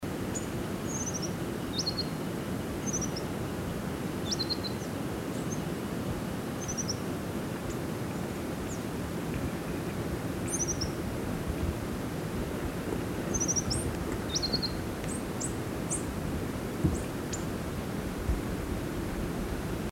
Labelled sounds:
Red-hooded Tanager (Piranga rubriceps)
- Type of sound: call
- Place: Zamora-Chinchipe: above Río Blanco, Ecuador
- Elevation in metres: 2650
- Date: 2006-03-20 17:00
- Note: One from a group of 3 birds. Humid forest